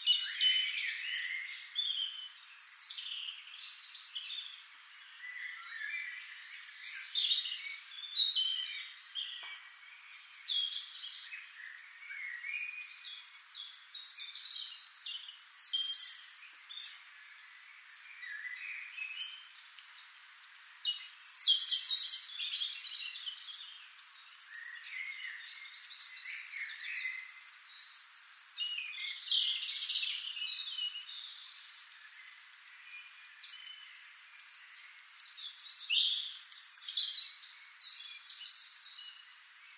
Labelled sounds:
European Robin (Erithacus rubecula)